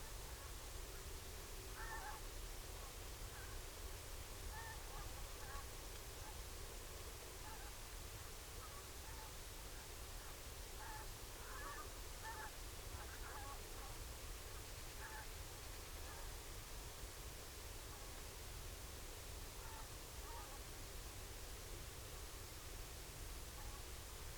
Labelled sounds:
Pink-footed Goose (Anser brachyrhynchus)
- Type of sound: nocturnal flight call